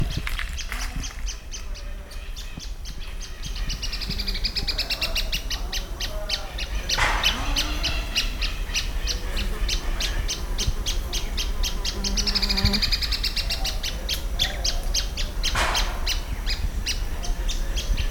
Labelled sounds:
Lesser Woodcreeper (Xiphorhynchus fuscus)
- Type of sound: song
- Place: Parque Provincial Cruce Caballero, Misiones, Argentina
- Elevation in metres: 650
- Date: 2019-03-23 18:00
- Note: De fondo: Guardaparque golpeando con el machete